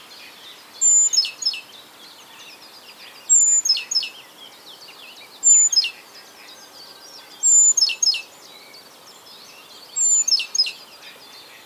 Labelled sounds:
Great Tit (Parus major)
- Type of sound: subsong
- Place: Geel, Antwerpen, Vlaanderen, Belgium
- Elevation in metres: 20
- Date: 2020-04-04